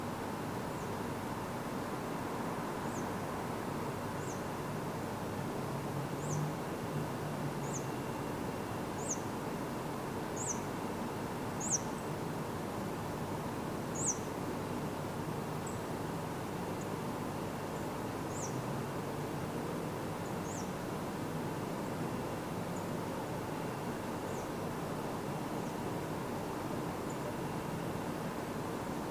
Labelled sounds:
Hawfinch (Coccothraustes coccothraustes)
- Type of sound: nocturnal flight call
- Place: Montpellier, Hérault, Occitanie, France
- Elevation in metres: 40
- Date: 2020-10-25 01:11